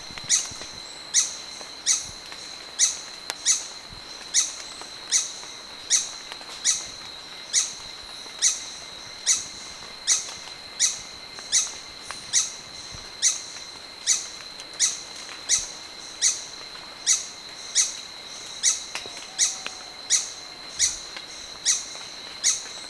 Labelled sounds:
Green Hermit (Phaethornis guy)
- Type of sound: song